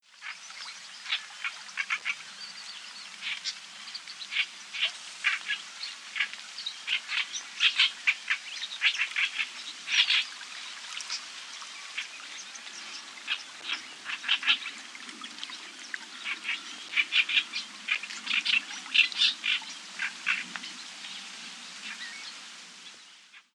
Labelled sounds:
Oriental Reed Warbler (Acrocephalus orientalis)
- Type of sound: call
- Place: Sungai Raya, Kabupaten Aceh Timur, Aceh, Indonesia
- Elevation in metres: 0
- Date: 2019-10-20 10:30